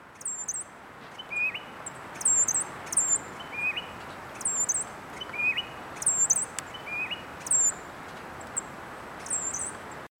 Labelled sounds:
Tufted Titmouse (Baeolophus bicolor)
- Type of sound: call, song
- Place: Massachusetts (near Concord), Middlesex County, Massachusetts, United States
- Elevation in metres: 50
- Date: 2017-01-13 13:00